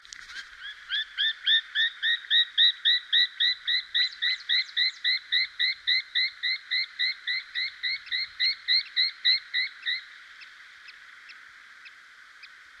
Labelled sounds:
Ancash Tapaculo (Scytalopus affinis)